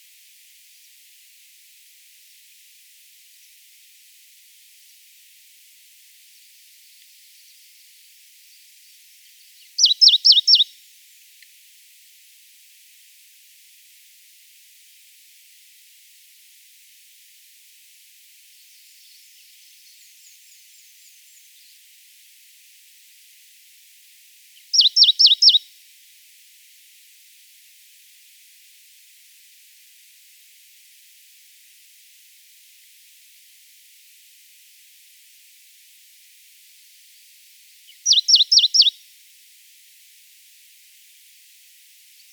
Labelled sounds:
Dusky Warbler (Phylloscopus fuscatus)
- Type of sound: song